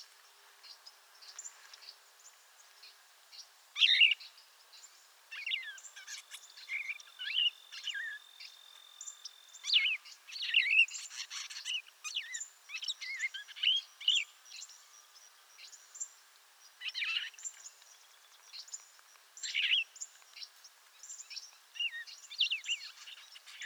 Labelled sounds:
Plumbeous Vireo (Vireo plumbeus)